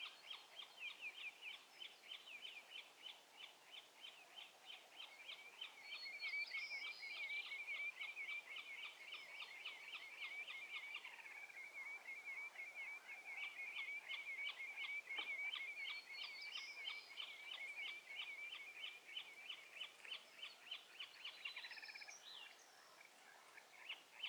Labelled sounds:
Semipalmated Plover (Charadrius semipalmatus)